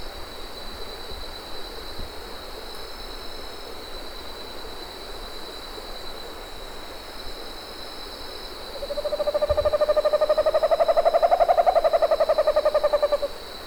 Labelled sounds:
Long-tufted Screech Owl (Megascops sanctaecatarinae)
- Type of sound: song